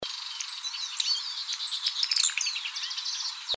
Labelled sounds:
Hudson's Black Tyrant (Knipolegus hudsoni)
- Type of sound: song
- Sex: male
- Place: Pedro Luro-Villarino-Buenos Aires, Argentina
- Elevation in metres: 10
- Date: 2014-12-15 07:00
- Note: Solo se cortaron los sobrantes de la grabación. No se modificó el intervalo de canto. Grabada en monte de Chañar. Es un pequeño vuelo de exhibición